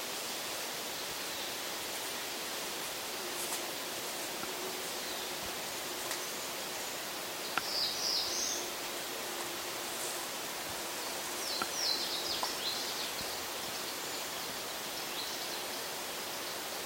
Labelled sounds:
Black-throated Blue Warbler (Setophaga caerulescens)
- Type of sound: song